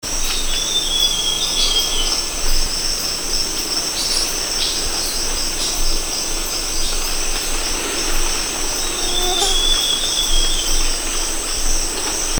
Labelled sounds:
Amazonian Grosbeak (Cyanoloxia rothschildii)
- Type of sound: canto
- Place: Abunã - Transecto 11 - ME, Porto Velho-RO, Rondônia, Brazil
- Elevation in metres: 115
- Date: 2015-11-07 10:45
- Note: habitat:Amazônia - Terra Firme; recorder:Sony PCM-M10; microphone:Sennheiser ME-066; volume setting:7.; weather:Nublado